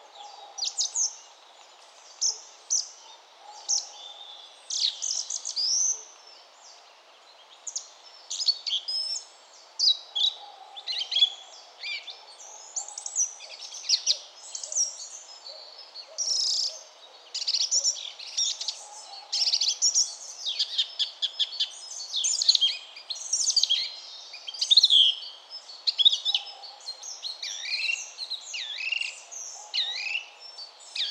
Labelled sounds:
Song Thrush (Turdus philomelos)
- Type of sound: song